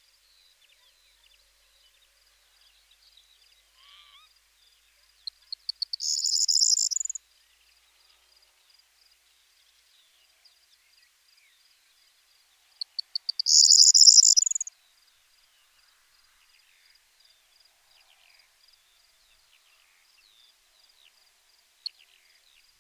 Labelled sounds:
Corn Bunting (Emberiza calandra)
- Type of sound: song